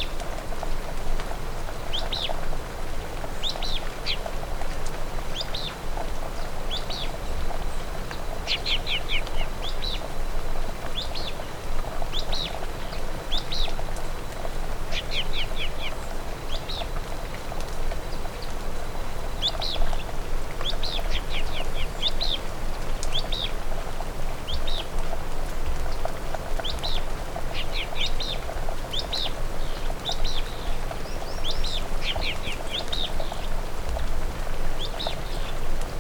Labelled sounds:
Pale-breasted Spinetail (Synallaxis albescens)
- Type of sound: song